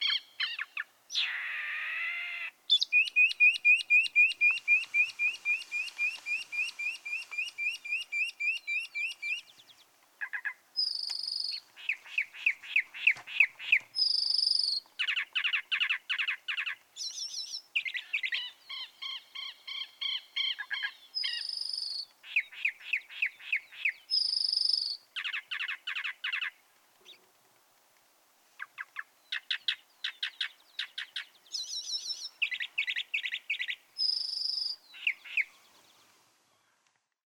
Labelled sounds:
Patagonian Mockingbird (Mimus patagonicus)
- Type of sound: song